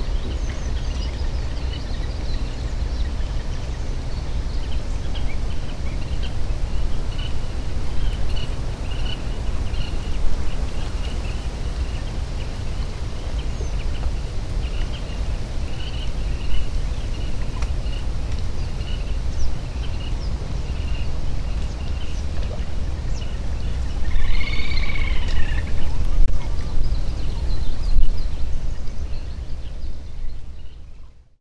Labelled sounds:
Little Grebe (Tachybaptus ruficollis)
- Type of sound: call